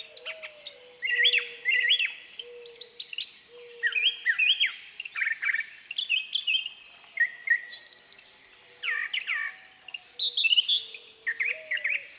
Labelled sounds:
Brown Thrasher (Toxostoma rufum)
- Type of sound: song